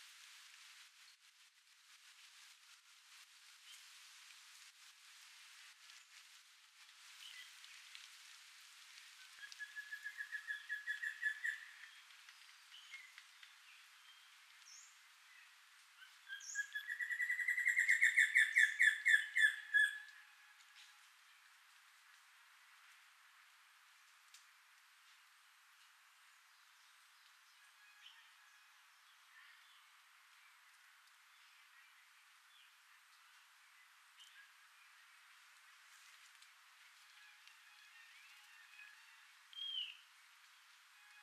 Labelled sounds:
Buff-throated Woodcreeper (Xiphorhynchus guttatus)